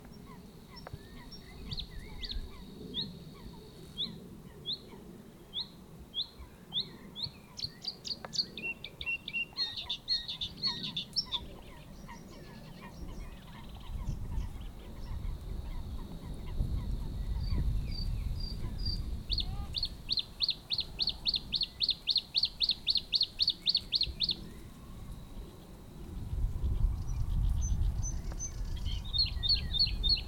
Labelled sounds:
Bluethroat (Luscinia svecica)
- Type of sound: song
- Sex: male
- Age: adult
- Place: Arrondissement de Lorient (near Plouhinec), Morbihan, Brittany, France
- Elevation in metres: 0
- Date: 2022-04-19 21:42